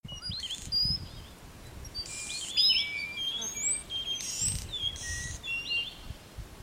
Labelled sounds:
Dark-backed Weaver (Ploceus bicolor)
- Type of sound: song
- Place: Port Alfred, Western District, Eastern Cape, South Africa
- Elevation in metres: 140
- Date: 2016-07-09 09:30